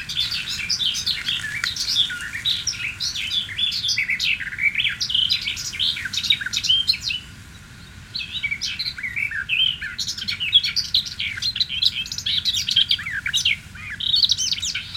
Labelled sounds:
Garden Warbler (Sylvia borin)
- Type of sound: song